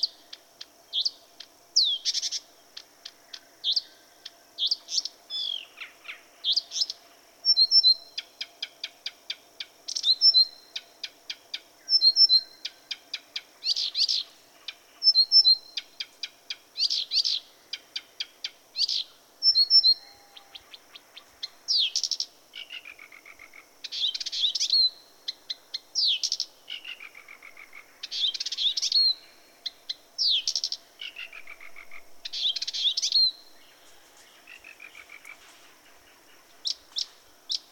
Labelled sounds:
Blyth's Reed Warbler (Acrocephalus dumetorum)